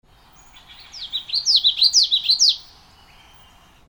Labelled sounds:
Common Yellowthroat (Geothlypis trichas)
- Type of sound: Song
- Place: Three Forks Park, King Co., WA, United States
- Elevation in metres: 126
- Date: 2009-06-14 10:10